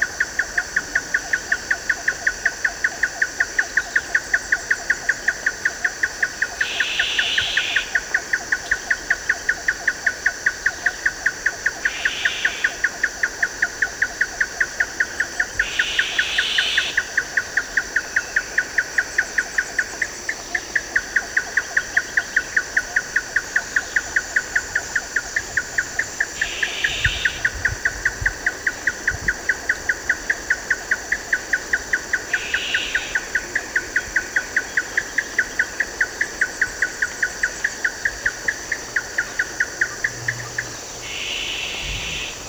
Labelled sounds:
Bornean Barbet (Psilopogon eximius)
- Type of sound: song